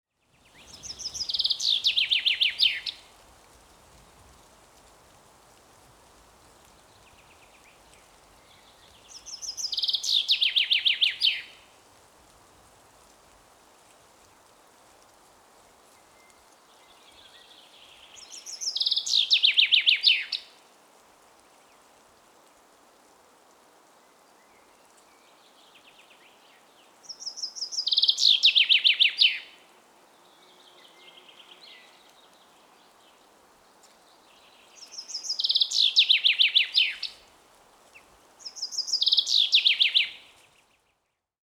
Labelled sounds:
Common Chaffinch (Fringilla coelebs)
- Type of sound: song
- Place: Kolochava, Mizhhirs'kyi district, Zakarpattia Oblast, Ukraine
- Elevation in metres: 1200
- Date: 2023-05-11 10:00